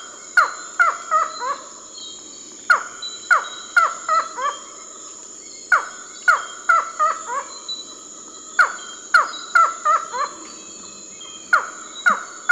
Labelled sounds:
Cryptic Forest Falcon (Micrastur mintoni)
- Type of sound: complex song